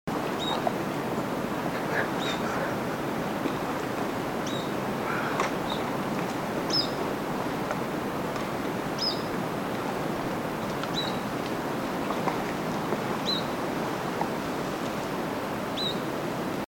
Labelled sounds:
Puna Thistletail (Asthenes helleri)
- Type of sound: call
- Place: Cuzco: 'Inca Trail' between Wynnawaynu and Machu Picchu, Peru
- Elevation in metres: 3650